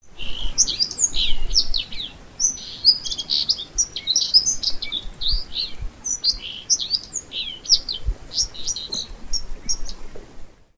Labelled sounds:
Przevalski's Redstart (Phoenicurus alaschanicus)
- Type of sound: song
- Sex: male
- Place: Dulan area, Qinghai province, China
- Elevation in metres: 3900
- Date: 2010-06-19 14:00